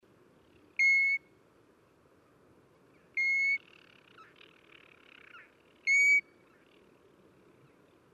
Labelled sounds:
European Golden Plover (Pluvialis apricaria)
- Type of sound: alarm call
- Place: Nólsoy, Streymoy, Denmark
- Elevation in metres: 150
- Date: 2014-07-01 01:30
- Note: No modification